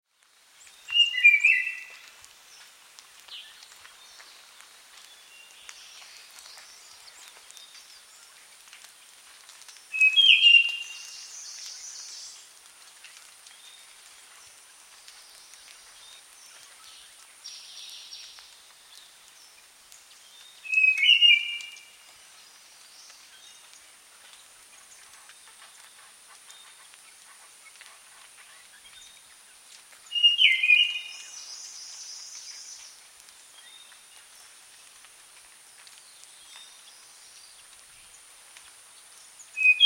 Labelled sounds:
Blue-fronted Robin (Cinclidium frontale)
- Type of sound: song
- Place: Namling, Bhutan
- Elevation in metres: 2400
- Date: 2009-05-01